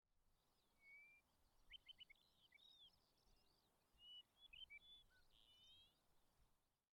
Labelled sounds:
Dupont's Lark (Chersophilus duponti)
- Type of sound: song
- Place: Timoneda d'Alfés, Lleida, Catalonia, Spain
- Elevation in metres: 190
- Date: 2022-04-01 06:00